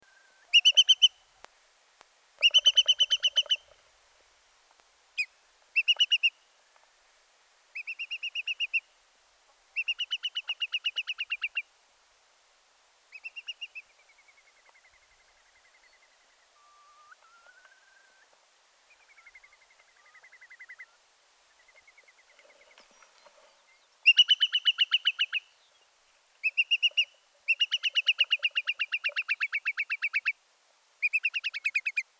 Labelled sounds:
Hudsonian Whimbrel (Numenius hudsonicus)
- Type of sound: song
- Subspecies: hudsonicus
- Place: Denali Highway MP13-41, Valdez-Cordova County (near Delta Junction), Alaska, United States
- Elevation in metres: 850
- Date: 2015-06-08 07:44